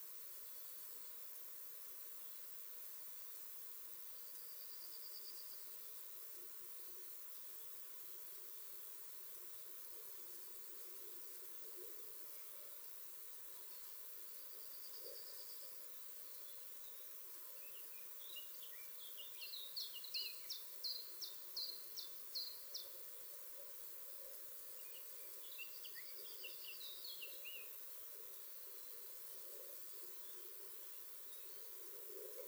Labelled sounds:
Common Chiffchaff (Phylloscopus collybita)